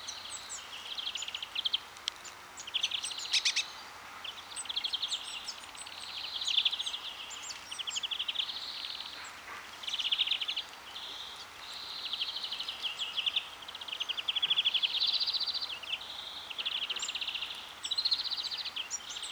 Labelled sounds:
European Greenfinch (Chloris chloris)
- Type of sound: song
- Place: Ålesund, Ålesund, Møre og Romsdal, Norway
- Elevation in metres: 20
- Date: 2024-03-06 10:30